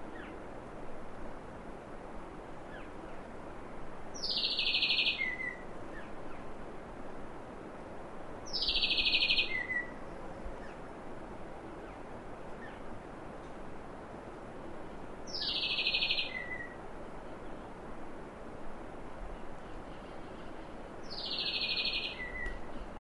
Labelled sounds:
White-breasted Wood Wren (Henicorhina leucosticta)
- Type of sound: song